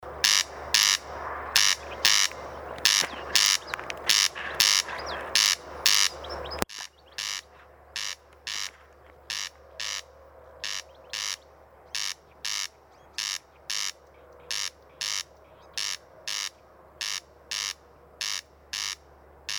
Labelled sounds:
Corn Crake (Crex crex)
- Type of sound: call
- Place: Kraków, Kraków, małopolskie, Poland
- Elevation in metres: 2
- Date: 2015-05-13 01:30